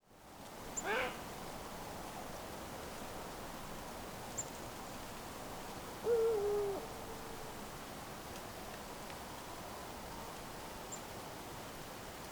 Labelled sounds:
Eurasian Eagle-Owl (Bubo bubo)
- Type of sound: call, song
- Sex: female
- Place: Saint-Marcel-Campes, Tarn, Occitanie, France
- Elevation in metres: 300
- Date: 2017-01-08 17:55
- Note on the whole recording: A male answering in the background